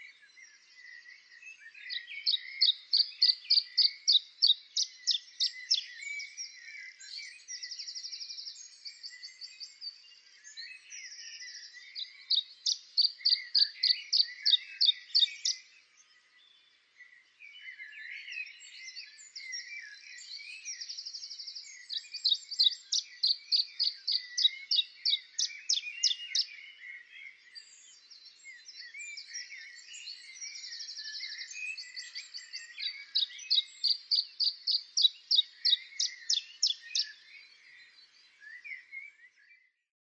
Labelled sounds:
Iberian Chiffchaff (Phylloscopus ibericus)
- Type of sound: song